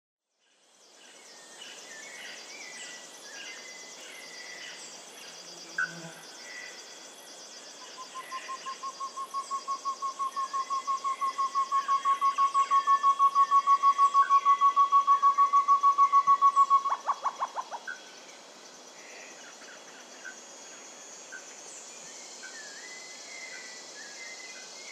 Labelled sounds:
Short-tailed Antthrush (Chamaeza campanisona)
- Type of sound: song
- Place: Intervales State Park. Carmo road, Brazil
- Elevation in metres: 900
- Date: 2013-12-27 08:00